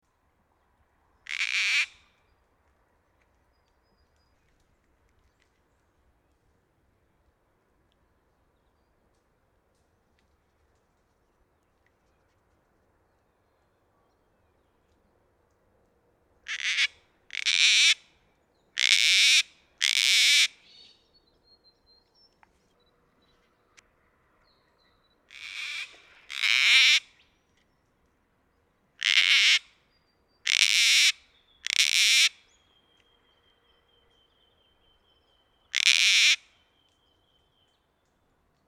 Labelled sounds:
Gang-gang Cockatoo (Callocephalon fimbriatum)
- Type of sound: call
- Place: Ironbark Basin, Point Addis Marine National Park, Victoria, Australia
- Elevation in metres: 100
- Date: 2016-01-19 07:30
- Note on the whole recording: calls from a young male bird that was part of a small flock foraging high in tall trees. These calls are given as it sat high in a tree on an exposed perch without moving